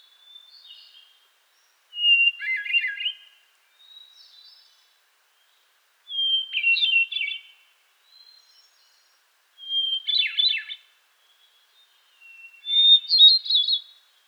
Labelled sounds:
Hermit Thrush (Catharus guttatus)